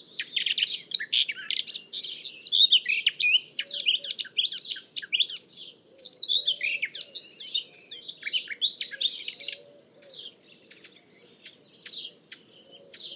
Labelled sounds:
Eurasian Blackcap (Sylvia atricapilla)
- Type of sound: song